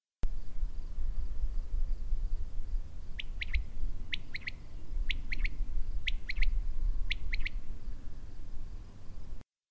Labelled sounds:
Common Quail (Coturnix coturnix)
- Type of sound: song
- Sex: male
- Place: Zollernalbkreis (near Burladingen), Tübingen, Baden-Württemberg, Germany
- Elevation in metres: 800
- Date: 2015-06-30 21:30